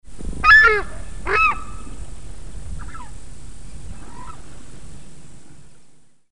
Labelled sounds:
Southern Screamer (Chauna torquata)
- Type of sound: song
- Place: Estancia Puerto Valle, Ituzaingo, Corrientes, Argentina
- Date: 1989-09-03